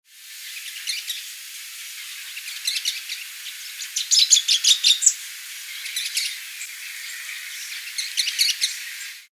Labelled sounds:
Bright-rumped Yellow Finch (Sicalis uropigyalis)
- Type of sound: song
- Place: Abra Pampa, Jujuy, Argentina
- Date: 2003-04-01